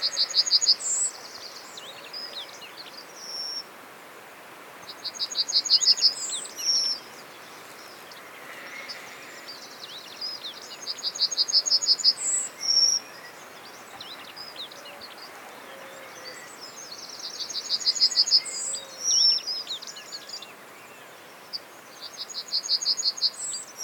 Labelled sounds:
Yellowhammer (Emberiza citrinella)